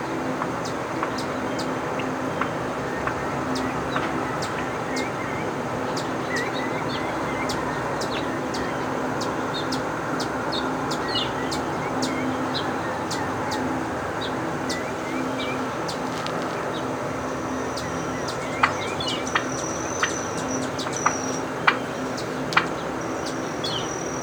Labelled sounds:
Wild Turkey (Meleagris gallopavo)